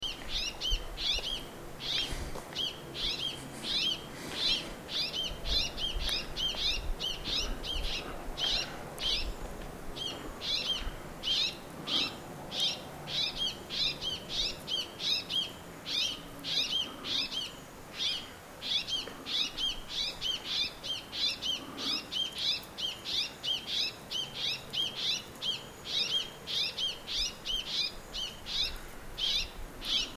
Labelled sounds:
White-tailed Nuthatch (Sitta himalayensis)
- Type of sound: call
- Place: Near Pangot, Uttarakhand, India
- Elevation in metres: 2000
- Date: 2011-02-01